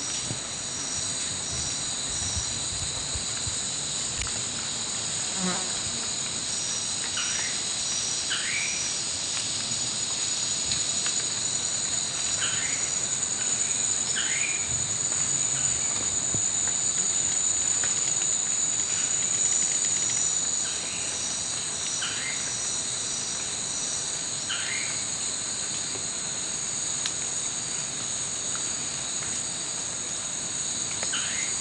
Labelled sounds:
Blue-crowned Manakin (Lepidothrix coronata)
- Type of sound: call